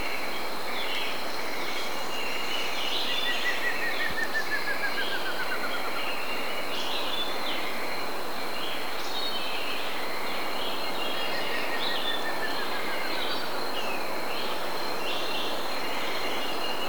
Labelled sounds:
Plain Antvireo (Dysithamnus mentalis)
- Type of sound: song
- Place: Cañón del río Barbas, Filandia, Quindío, Colombia
- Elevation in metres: 1800
- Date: 2007-12-13 17:15